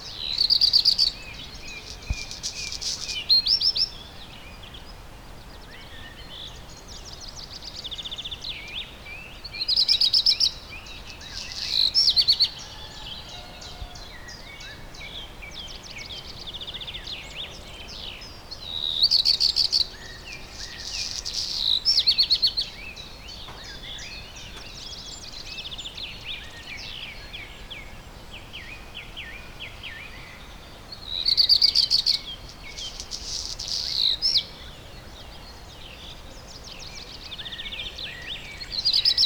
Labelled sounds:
Black Redstart (Phoenicurus ochruros)
- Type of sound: song